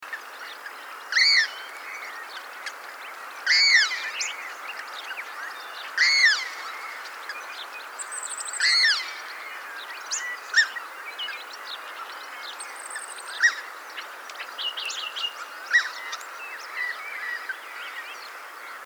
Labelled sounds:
Australasian Swamphen (Porphyrio melanotus)
- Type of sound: call
- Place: Princetown, Corangamite Shire, Victoria, Australia
- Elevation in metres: 30
- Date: 2015-10-18 07:47